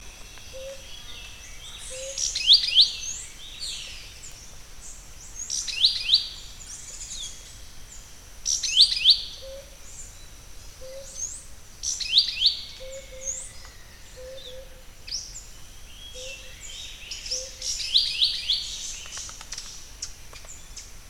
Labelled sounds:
Black-faced Grosbeak (Caryothraustes poliogaster)
- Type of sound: call
- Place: Bonampak, Chiapas, Mexico
- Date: 2003-04-09 10:00
- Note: ID certainty 100%. (Archiv. tape 163 side A track 26 seq. B)